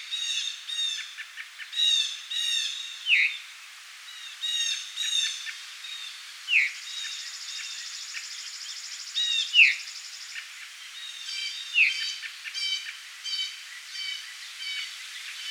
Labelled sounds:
Veery (Catharus fuscescens)